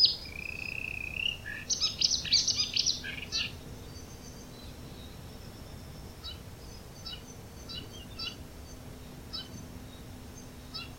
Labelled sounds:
Marsh Warbler (Acrocephalus palustris)
- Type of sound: song